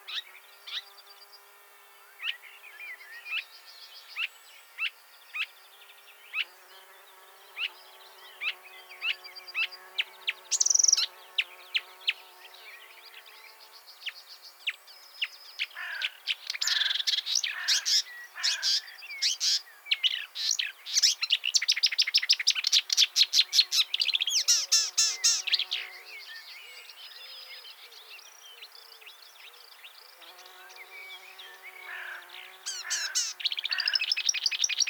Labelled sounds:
Marsh Warbler (Acrocephalus palustris)